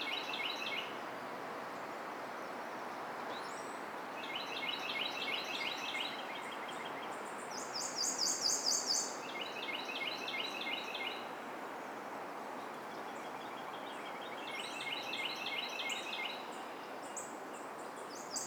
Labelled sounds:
Prothonotary Warbler (Protonotaria citrea)
- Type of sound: song